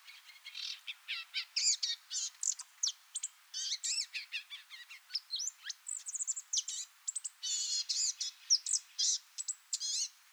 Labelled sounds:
Blue-grey Gnatcatcher (Polioptila caerulea)